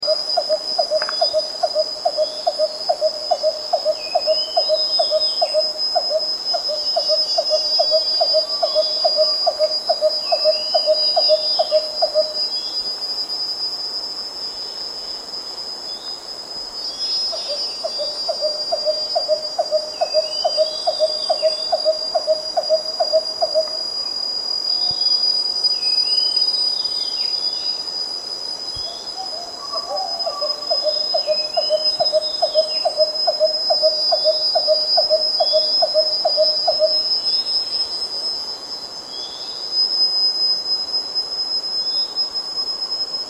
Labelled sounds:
Golden-whiskered Barbet (Psilopogon chrysopogon)
- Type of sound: song
- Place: Bala, Thailand
- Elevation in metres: 80
- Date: 2018-04-26 09:30